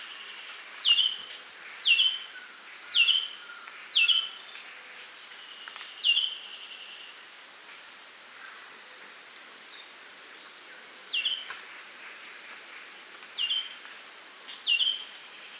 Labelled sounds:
Guianan Tyrannulet (Zimmerius acer)
- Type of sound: dawn song